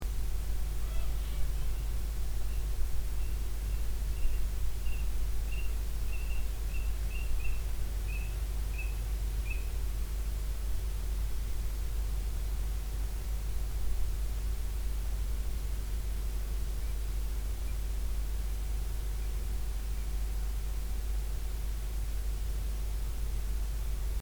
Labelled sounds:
Eurasian Teal (Anas crecca)
- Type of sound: Nocturnal Flight Call, flight call
- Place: Ternate (near Pacit), Provincia di Varese, Lombardia, Italy
- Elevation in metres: 300
- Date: 2019-03-11 03:15